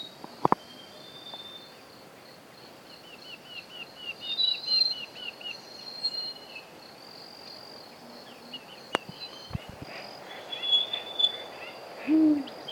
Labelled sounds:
Mountain Tailorbird (Phyllergates cucullatus)
- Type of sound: song
- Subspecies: everetti
- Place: Kelimutu, Kabupaten Ende, Nusa Tenggara Timur, Indonesia
- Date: 1998-08-25